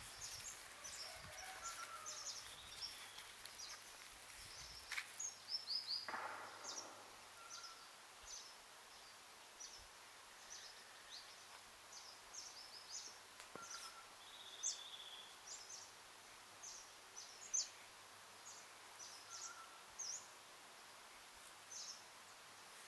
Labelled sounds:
Streak-breasted Scimitar Babbler (Pomatorhinus ruficollis)
- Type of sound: call